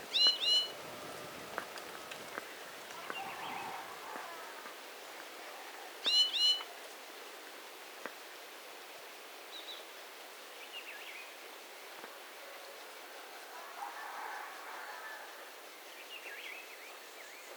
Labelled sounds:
Velvet-fronted Euphonia (Euphonia concinna)
- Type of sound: call
- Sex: female
- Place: Mana Dulce, Cundinamarca, Colombia
- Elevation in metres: 380
- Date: 2020-03-03 11:00
- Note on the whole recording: same ind. as XC533999